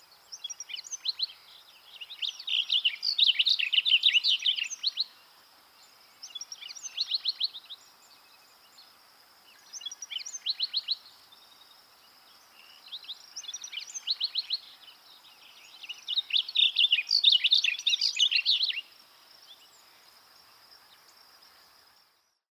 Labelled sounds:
Blue Grosbeak (Passerina caerulea)
- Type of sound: song